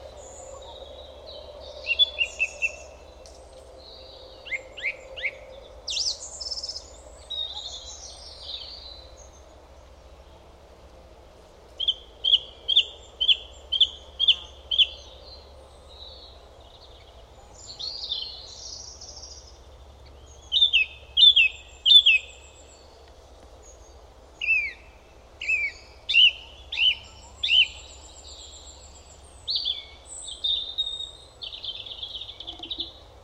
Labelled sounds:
Song Thrush (Turdus philomelos)
- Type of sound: song